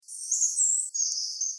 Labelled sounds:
Brown Creeper (Certhia americana)
- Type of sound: song
- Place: Monterrey, San Pedro Garza García, Nuevo León, Mexico
- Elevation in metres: 1300
- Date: 2021-06-16 09:11